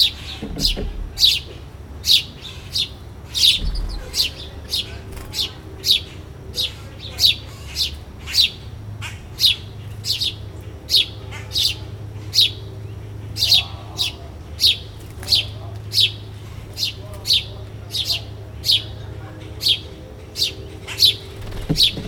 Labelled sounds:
House Sparrow (Passer domesticus)
- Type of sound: call